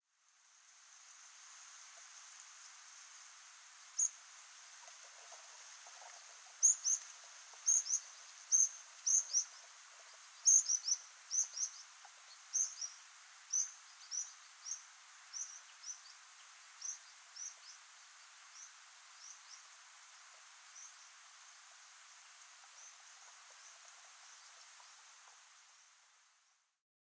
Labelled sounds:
Meadow Pipit (Anthus pratensis)
- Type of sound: call, flight call
- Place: Landsort, Nynäshamn Municipality, Stockholms län, Sweden
- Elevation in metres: 10
- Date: 2021-09-14 07:00